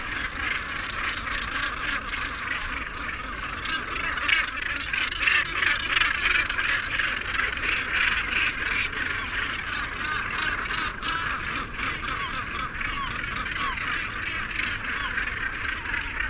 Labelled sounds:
Northern Gannet (Morus bassanus)